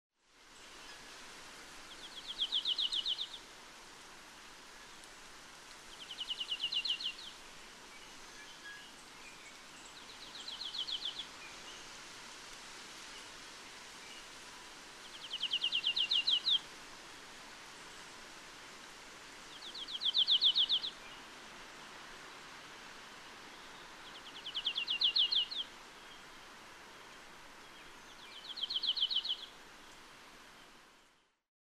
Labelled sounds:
Rand's Warbler (Randia pseudozosterops)
- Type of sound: song
- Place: Bemanevika, Mahajanga, Madagascar
- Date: 2012-10-07 06:00